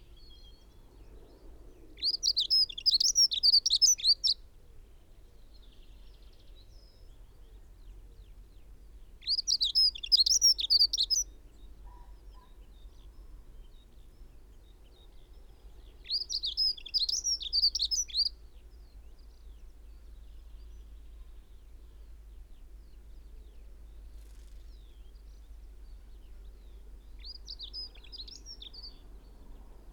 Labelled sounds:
Dunnock (Prunella modularis)
- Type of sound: song